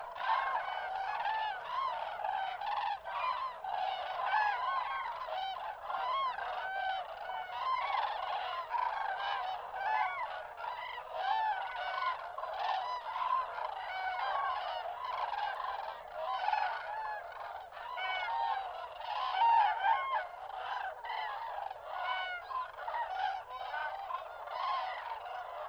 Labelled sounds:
Common Crane (Grus grus)
- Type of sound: call
- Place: Campuzan, Hautes-Pyrénées, Occitanie, France
- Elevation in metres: 260
- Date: 2020-01-01 23:04